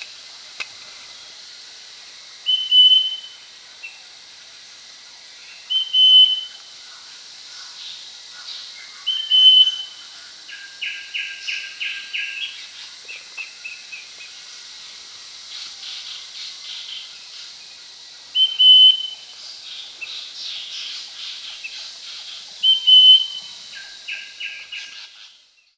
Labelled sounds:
Rufous-winged Philentoma (Philentoma pyrhoptera)
- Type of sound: song